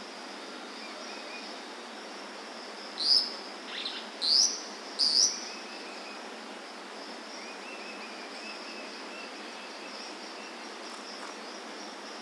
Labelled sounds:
Yellow-olive Flatbill (Tolmomyias sulphurescens)
- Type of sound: song